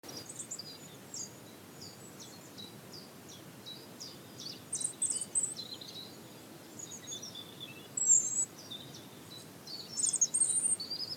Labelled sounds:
European Robin (Erithacus rubecula)
- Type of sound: alarm call, song
- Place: augsburg-siebentischwald-ehem. behringer hof, Germany
- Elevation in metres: 500
- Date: 2017-03-28 13:00